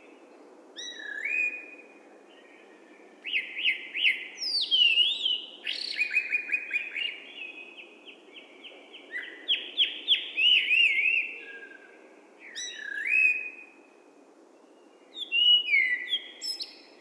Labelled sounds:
Chinese Blackbird (Turdus mandarinus)
- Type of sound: dawn song